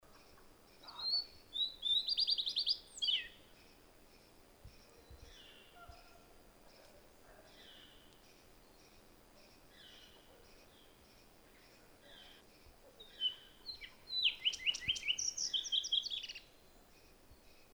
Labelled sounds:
Thick-billed Fox Sparrow (Passerella megarhyncha)
- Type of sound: song
- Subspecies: stephensi
- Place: La Corona Arriba, Sierra San Pedro Martir, Baja California, Mexico
- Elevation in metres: 2500
- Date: 2012-08-17 18:37